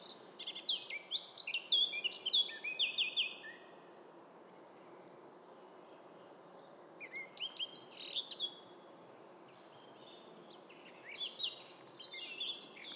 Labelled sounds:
Eurasian Blackcap (Sylvia atricapilla)
- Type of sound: song